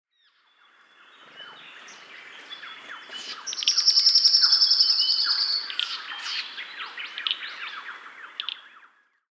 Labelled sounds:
Red-browed Treecreeper (Climacteris erythrops)
- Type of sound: song
- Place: Dunn's Swamp, Wollemi National Park, New South Wales, Australia
- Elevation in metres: 650
- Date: 2020-06-30 08:00